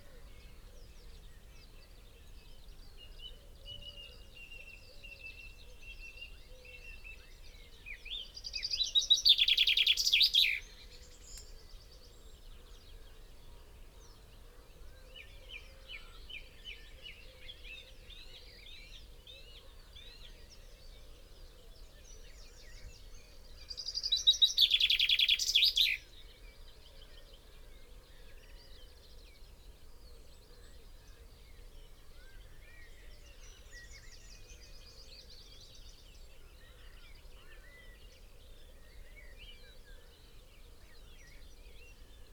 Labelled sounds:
Common Chaffinch (Fringilla coelebs)
- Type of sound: song